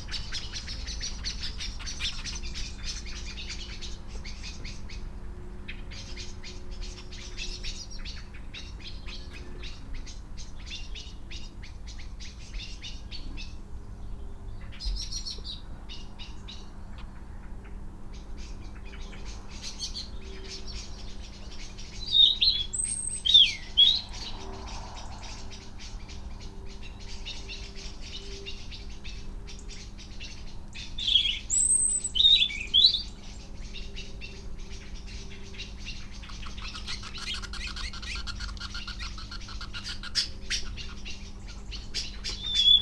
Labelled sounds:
Common Blackbird (Turdus merula)